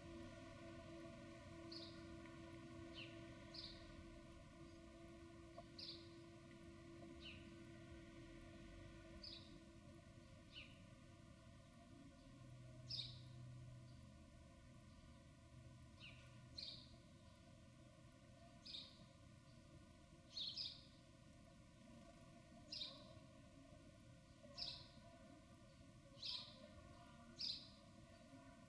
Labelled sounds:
House Sparrow (Passer domesticus)